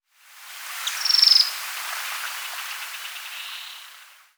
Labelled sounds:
Thorn-tailed Rayadito (Aphrastura spinicauda)
- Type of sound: call
- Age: adult
- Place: Lonquimay, Malleco Province, Araucania, Chile
- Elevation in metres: 900
- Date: 2023-09-28 12:00
- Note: ZOOM0017_Tr1 - Bandurrilla de los bosques - Llamados.wav